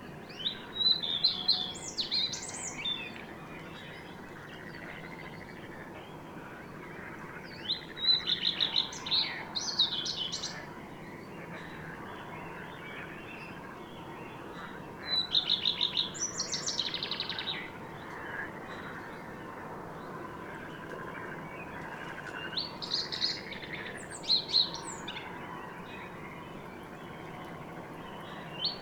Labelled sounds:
Common Redstart (Phoenicurus phoenicurus)
- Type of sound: song